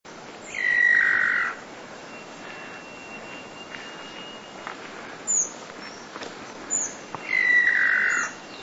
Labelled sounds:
Giant Antshrike (Batara cinerea)
- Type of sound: song
- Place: Itatiaia National Park - Agulhas Negras road, Brazil
- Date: 1997-09-09
- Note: growl